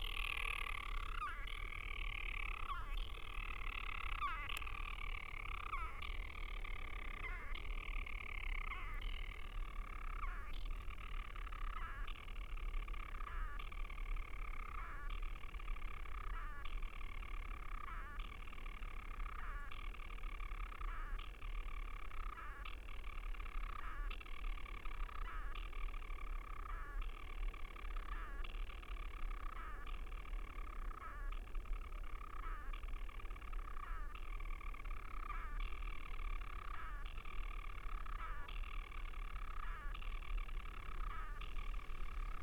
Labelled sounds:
European Storm Petrel (Hydrobates pelagicus)
- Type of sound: song